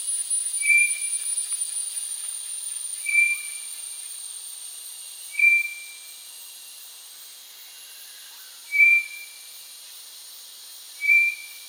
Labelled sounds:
Maroon-breasted Philentoma (Philentoma velata)
- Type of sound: call